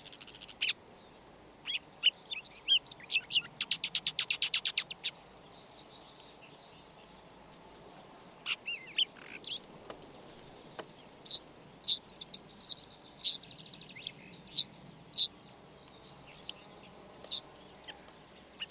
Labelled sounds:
Red-backed Shrike (Lanius collurio)